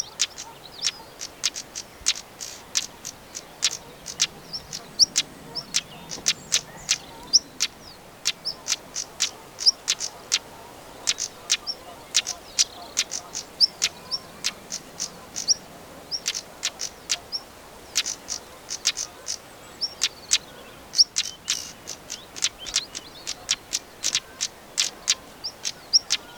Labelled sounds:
European Stonechat (Saxicola rubicola)